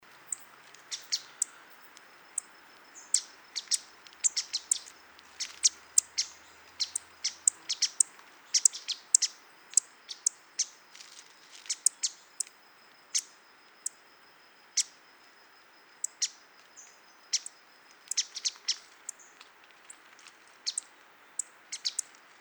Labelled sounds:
Buff-throated Warbling Finch (Microspingus lateralis)
- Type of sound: call
- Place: Itatiaia National Park. Agulhas Negras road, Brazil
- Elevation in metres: 2100
- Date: 2001-03-16 18:09